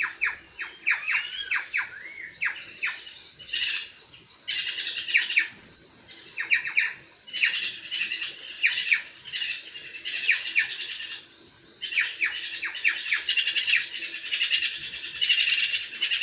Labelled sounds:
Black-chested Jay (Cyanocorax affinis)